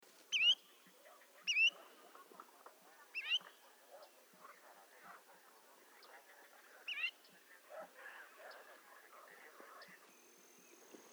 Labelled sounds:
Spotted Redshank (Tringa erythropus)
- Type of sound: flight call, song
- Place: Crisan, Tulcea County, Romania
- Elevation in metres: 0
- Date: 1996-09-28 06:30
- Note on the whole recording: recorded from a boat